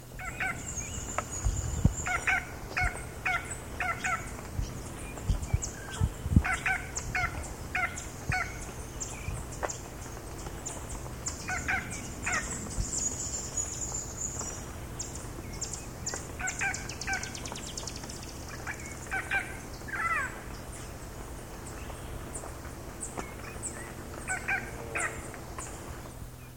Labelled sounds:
Scaly-naped Amazon (Amazona mercenarius)
- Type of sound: song
- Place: Provincia de Napo, Ecuador
- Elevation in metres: 2800
- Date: 2004-04-13 17:30